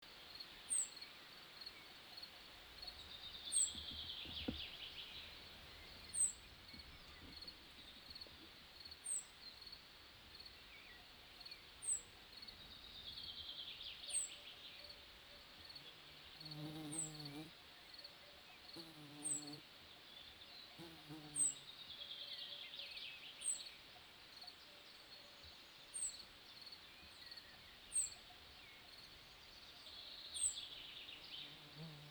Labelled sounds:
Rock Bunting (Emberiza cia)
- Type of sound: alarm call
- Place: Val-Maravel, Drome, Rhone-Alpes, France
- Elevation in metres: 1400
- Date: 2013-07-09 08:30